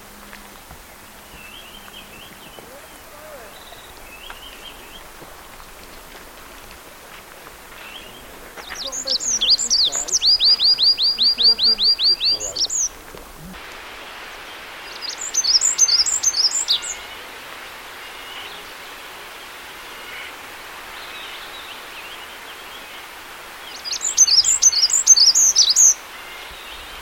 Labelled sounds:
Olive-backed Pipit (Anthus hodgsoni)
- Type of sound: song